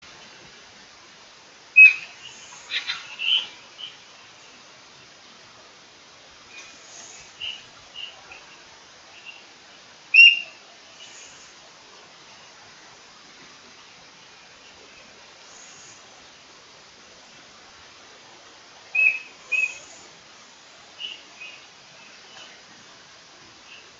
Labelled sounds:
Brown-banded Antpitta (Grallaria milleri)
- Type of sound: song
- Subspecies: milleri
- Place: Murillo, Tolima, Colombia
- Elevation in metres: 2700
- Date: 2018-09-13 16:30
- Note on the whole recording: a couple calling from the inside of a wet undergrowth with a lot of moss and low branches. particularly close to a pasture edge. Both starting to sing